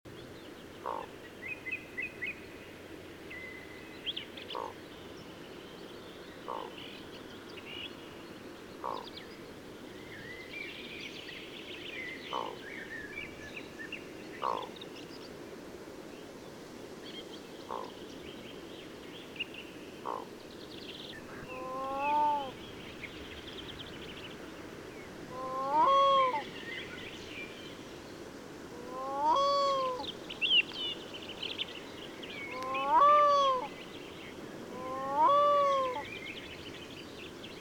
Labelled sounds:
Black-throated Loon (Gavia arctica)
- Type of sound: alarm call
- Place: Sweden Björsjön, Hjo Västergötland, Sweden
- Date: 2011-06-11 18:41